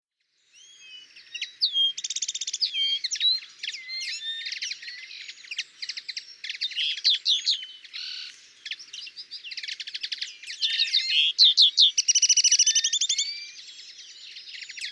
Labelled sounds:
Common Linnet (Linaria cannabina)
- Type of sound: song
- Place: Breskens, Zeeland, Netherlands
- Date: 2011-04-05 07:00